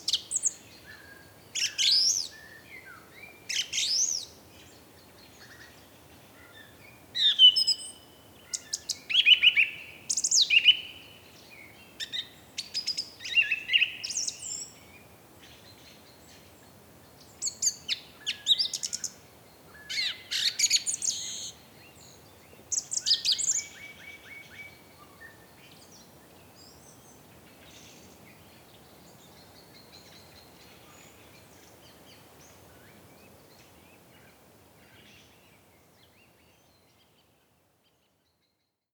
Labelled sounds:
Song Thrush (Turdus philomelos)
- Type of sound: song